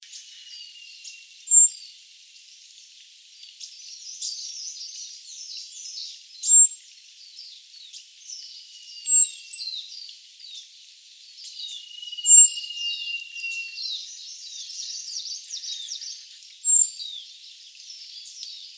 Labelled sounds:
Snowy-browed Flycatcher (Ficedula hyperythra)
- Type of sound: call
- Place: Doi Inthanon National Park, Chiang Mai, Thailand
- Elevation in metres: 1600
- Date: 2015-02-21 15:30